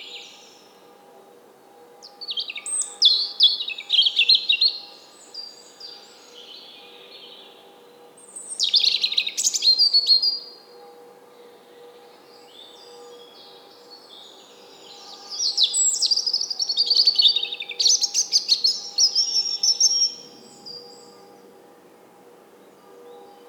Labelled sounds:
European Robin (Erithacus rubecula)
- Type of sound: song